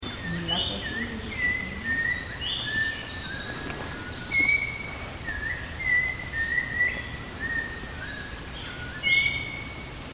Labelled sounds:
Audubon's Oriole (Icterus graduacauda)
- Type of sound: song
- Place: Zapote, Minatitlán Municipality, Colima, Mexico
- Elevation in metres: 2100
- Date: 2021-07-24 08:14